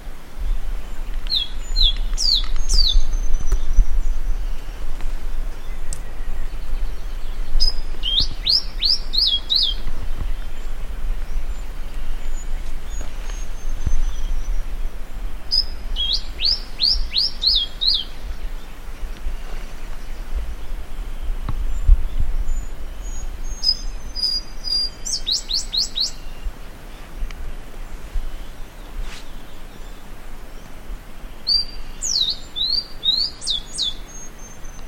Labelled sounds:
White-rimmed Brushfinch (Atlapetes leucopis)
- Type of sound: song